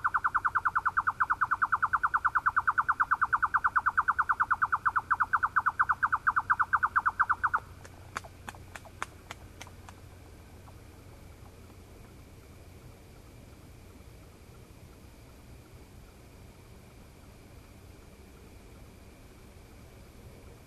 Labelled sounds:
Red-necked Nightjar (Caprimulgus ruficollis)